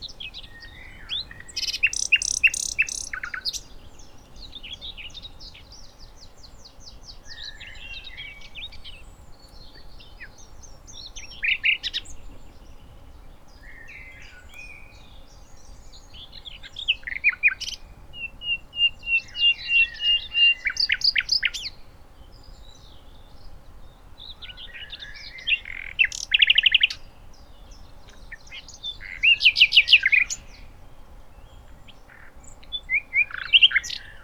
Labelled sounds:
Common Nightingale (Luscinia megarhynchos)
- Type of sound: song